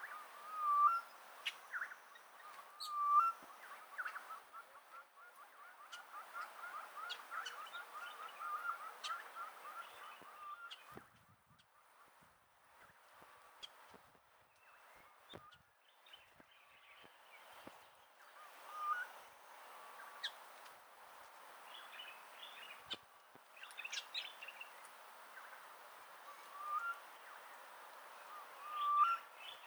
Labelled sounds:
Grey-headed Bushshrike (Malaconotus blanchoti)
- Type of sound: song